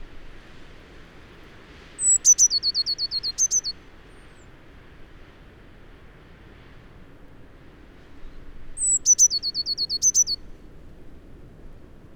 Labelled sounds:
Eurasian Blue Tit (Cyanistes caeruleus)
- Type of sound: call